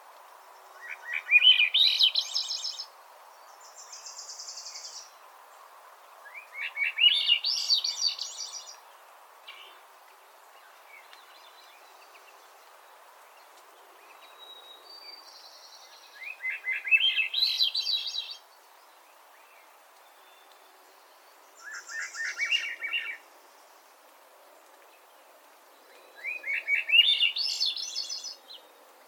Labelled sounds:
Swainson's Thrush (Catharus ustulatus)
- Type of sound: song
- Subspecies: oedicus
- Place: Half Moon Bay, San Mateo County, California, United States
- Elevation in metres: 10
- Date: 2020-06-21 07:00